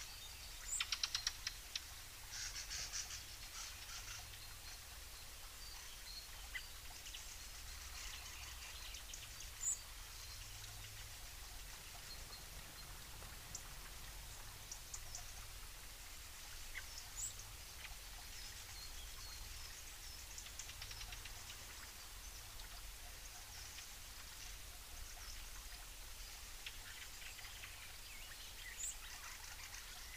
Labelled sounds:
Mistle Thrush (Turdus viscivorus)